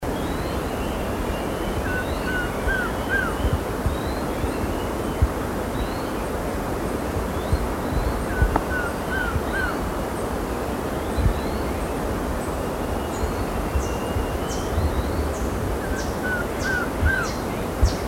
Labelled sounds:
Masked Trogon (Trogon personatus)
- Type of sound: song
- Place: Morona-Santiago: PN Sangay, Ecuador
- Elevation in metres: 2635
- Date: 2006-09-09 06:35